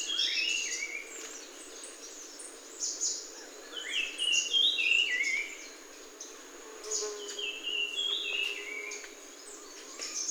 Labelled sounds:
Brown-cheeked Fulvetta (Alcippe poioicephala)
- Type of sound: call